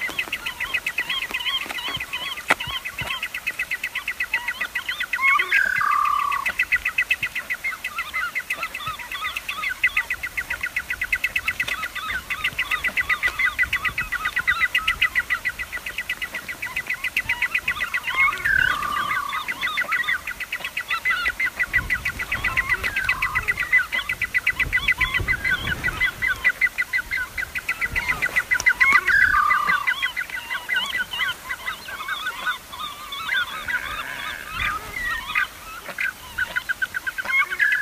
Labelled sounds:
Flying Steamer Duck (Tachyeres patachonicus)